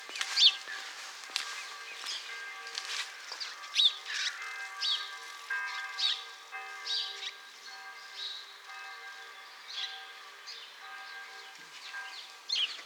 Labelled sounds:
House Sparrow (Passer domesticus)
- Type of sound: flight call
- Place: Herblay, Val-d'Oise, Île-de-France, France
- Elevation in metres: 20
- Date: 2020-01-05 08:30